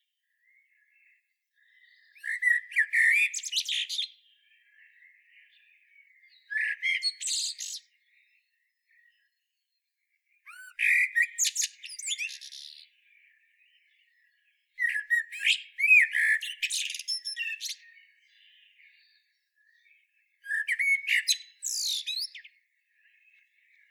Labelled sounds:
Common Blackbird (Turdus merula)
- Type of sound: song